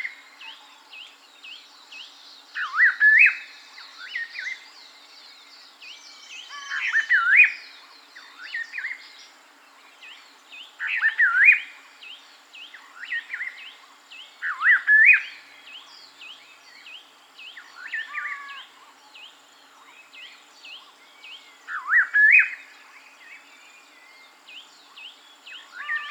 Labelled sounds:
Silver-eared Laughingthrush (Trochalopteron melanostigma)
- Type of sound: song